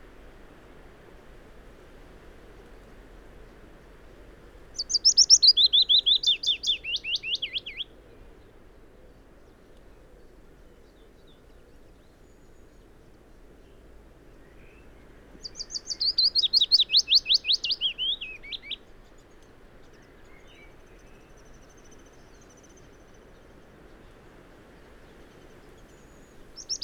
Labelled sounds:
Willow Warbler (Phylloscopus trochilus)
- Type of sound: song